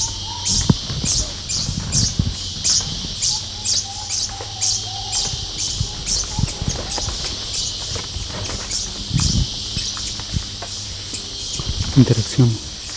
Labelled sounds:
Long-billed Hermit (Phaethornis longirostris)
- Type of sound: song